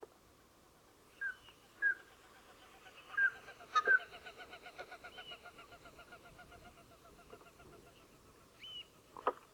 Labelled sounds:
Common Scoter (Melanitta nigra)
- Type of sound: flight call
- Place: Kilnsea, East Riding of Yorkshire, England, United Kingdom
- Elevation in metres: 0
- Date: 2017-04-22 02:00
- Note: Recorded overnight, Recorded on a Dodotronic Parabolic Reflector and Olympus LS-12